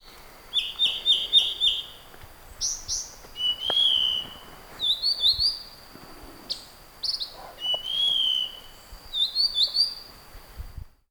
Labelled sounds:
White-tailed Flycatcher (Cyornis concretus)
- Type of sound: song
- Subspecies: concretus
- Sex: male
- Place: Way Titias, Bukit Barisan Selatan NP, Lampung, Sumatra, Indonesia
- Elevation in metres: 700
- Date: 2014-07-17 16:48
- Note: same bird as on XC213827 & XC213831